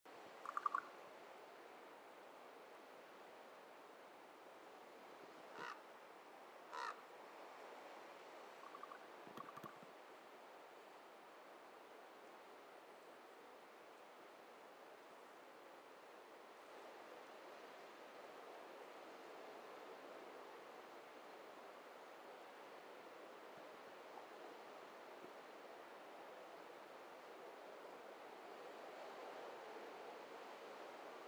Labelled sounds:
Northern Raven (Corvus corax)
- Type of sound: call
- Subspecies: clarionensis
- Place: Isla San Benito Oeste, Baja California, Mexico
- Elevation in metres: 10
- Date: 2019-02-09 10:42
- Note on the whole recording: pair in flight, one rattling, one calling